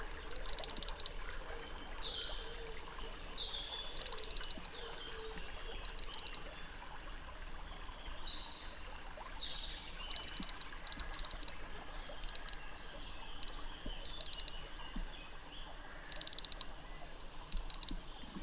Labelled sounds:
European Robin (Erithacus rubecula)
- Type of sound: alarm call
- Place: Bagnères-de-Bigorre, Hautes-Pyrénées, Languedoc-Roussillon Midi-Pyrénées, France
- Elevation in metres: 750
- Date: 2016-07-01 13:00
- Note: 65 - Bagnères-de-Bigorre, Vallon du Salut. Le 1er juillet 2016. Cris. Normalized